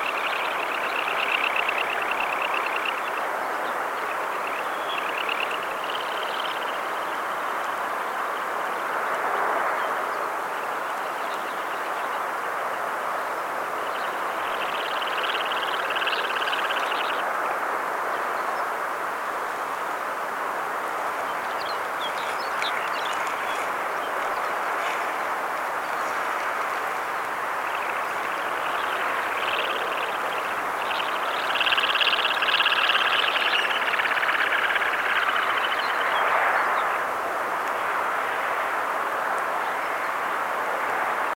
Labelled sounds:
Semipalmated Sandpiper (Calidris pusilla)
- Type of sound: flight call